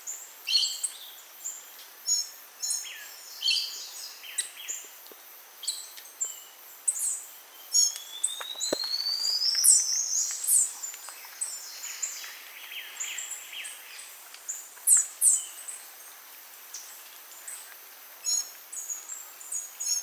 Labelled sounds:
Straw-backed Tanager (Stilpnia argyrofenges)